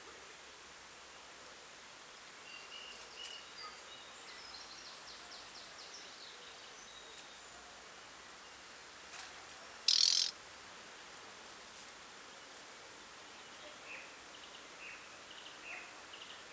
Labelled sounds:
Marsh Warbler (Acrocephalus palustris)